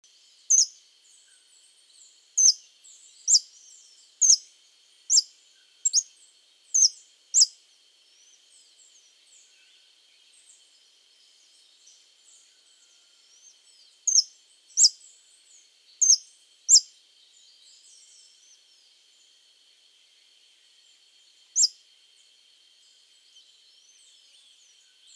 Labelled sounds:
Scale-throated Hermit (Phaethornis eurynome)
- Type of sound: song
- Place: Serra da Bocaina State Park. Parati-Cunha road, Brazil
- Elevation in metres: 750
- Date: 2003-01-02 06:51
- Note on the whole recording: montane forest - natural (half) song by bird perched in undergrowth beside road, c. 1 m above ground